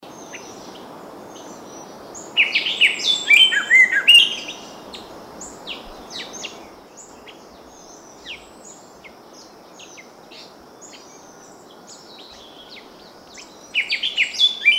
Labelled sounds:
Lesser Racket-tailed Drongo (Dicrurus remifer)
- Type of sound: song
- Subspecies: tectirostris
- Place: Zhemgang, Bhutan
- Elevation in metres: 1900
- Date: 2012-11-11 09:00
- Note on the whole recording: One of several birds seen here moving about primary forest